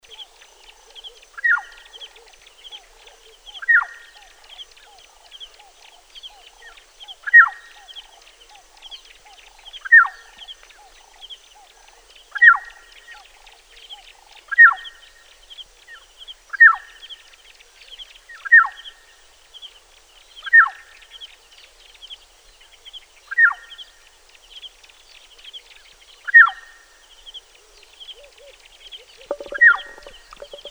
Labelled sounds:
Black-headed Oriole (Oriolus larvatus)
- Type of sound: song
- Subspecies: rolleti
- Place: Negele, Borena, Oromia, Ethiopia
- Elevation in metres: 1500
- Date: 2011-11-10 06:29